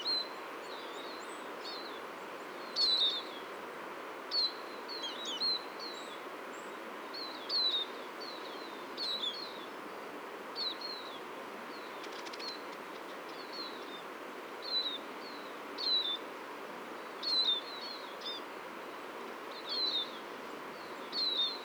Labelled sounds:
Eurasian Siskin (Spinus spinus)